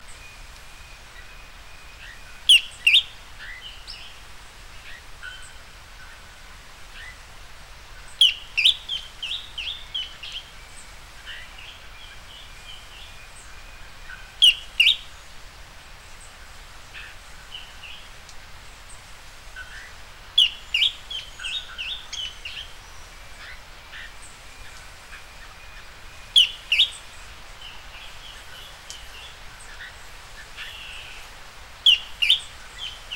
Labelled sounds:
Ferruginous Antbird (Drymophila ferruginea)
- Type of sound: song
- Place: Ubatuba - Pica Pau area, Sao Paulo, Brazil
- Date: 2004-07-23 15:00
- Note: ID certainty 100%. (Archiv. tape 323 side A track 37 seq. A)